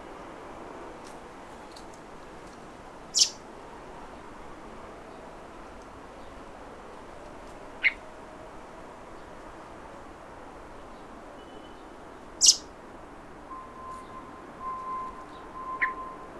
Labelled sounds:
Common Blackbird (Turdus merula)